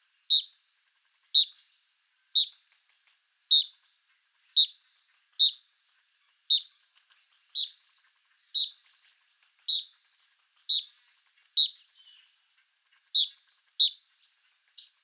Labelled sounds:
Canyon Wren (Catherpes mexicanus)
- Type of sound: call